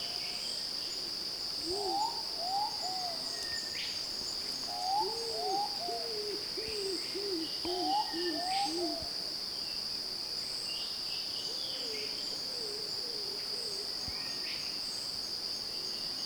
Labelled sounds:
Timor Cuckoo-Dove (Macropygia magna)
- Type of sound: song
- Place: Mt Taur, Romang Island, Maluku Barat Daya, Maluku, Indonesia
- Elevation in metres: 350
- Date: 2010-10-15 12:00